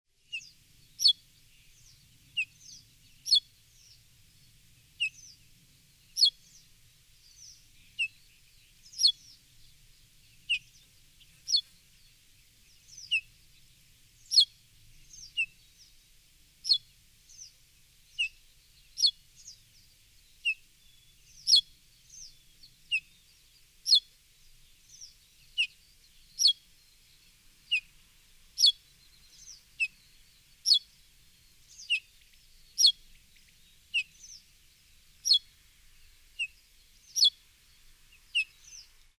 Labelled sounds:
Ortolan Bunting (Emberiza hortulana)
- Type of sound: alarm call
- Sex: male
- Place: Masovian Voivodeship, Poland
- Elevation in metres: 110
- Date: 2014-06-08 17:00